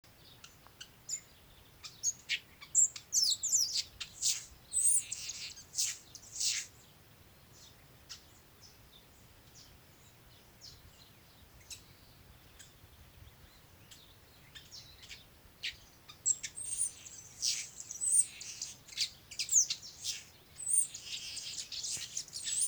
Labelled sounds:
Black-headed Weaver (Ploceus melanocephalus)
- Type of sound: call
- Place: Riachos, Torres Novas, Santarém, Portugal
- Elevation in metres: 10
- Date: 2018-07-25 12:00